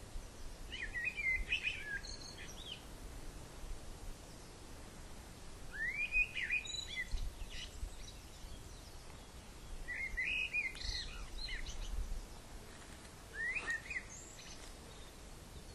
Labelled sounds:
Common Blackbird (Turdus merula)
- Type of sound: song